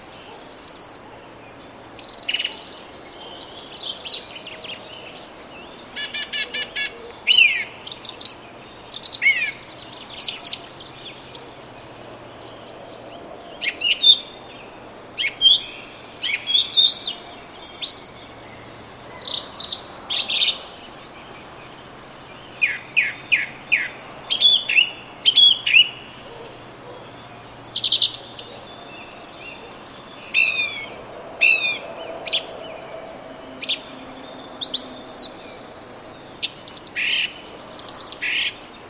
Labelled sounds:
Song Thrush (Turdus philomelos)
- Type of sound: song